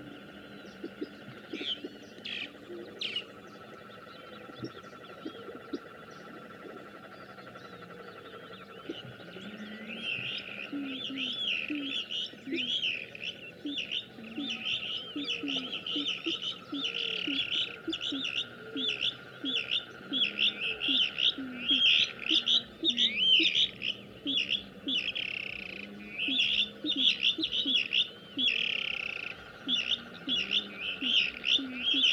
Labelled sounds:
Plumbeous Rail (Pardirallus sanguinolentus)
- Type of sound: song